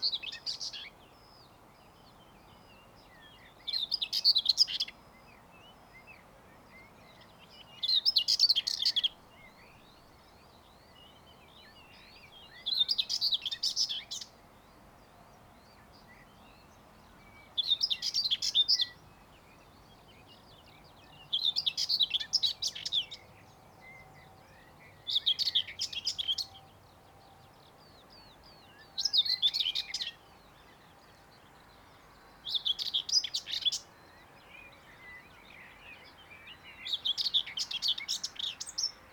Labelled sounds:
Common Whitethroat (Curruca communis)
- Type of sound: song